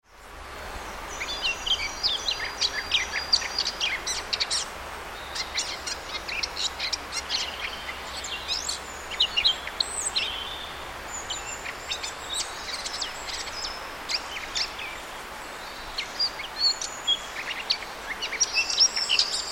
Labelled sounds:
Eurasian Blackcap (Sylvia atricapilla)
- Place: Sisalde, Ames, A Coruña, Galicia, Spain
- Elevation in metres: 30
- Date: 2021-03-10 14:00